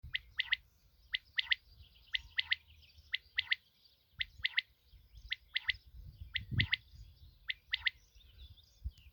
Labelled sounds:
Common Quail (Coturnix coturnix)
- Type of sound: song
- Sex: male
- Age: adult
- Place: Arrondissement de Meaux (near Dagny), Seine-et-Marne, Île-de-France, France
- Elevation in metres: 120
- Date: 2020-05-24 09:00
- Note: Record with my phone